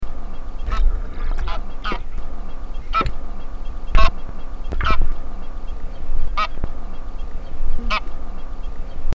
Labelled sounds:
Greylag Goose (Anser anser)
- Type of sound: flight call
- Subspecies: rubrirostris
- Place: Sichuan; Flower Lake on the edge of the Tibetan Plateau, nr Ruo Er Gai, China
- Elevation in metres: 3400
- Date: 2012-05-29 10:50